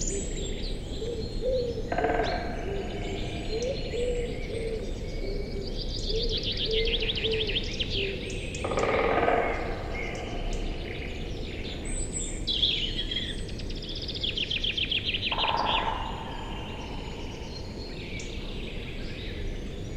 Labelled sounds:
Great Spotted Woodpecker (Dendrocopos major)
- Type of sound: drumming